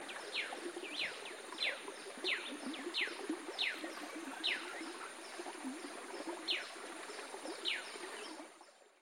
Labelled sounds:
Red-eyed Puffback (Dryoscopus senegalensis)
- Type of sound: call
- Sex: male
- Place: Lope NP, Ogooué-Ivindo, Gabon
- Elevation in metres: 170
- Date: 2022-10-30 10:30